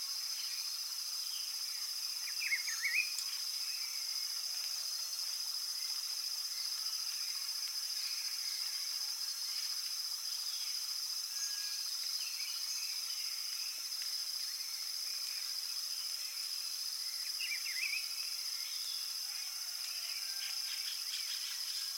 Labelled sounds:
Rufous-browed Peppershrike (Cyclarhis gujanensis)
- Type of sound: song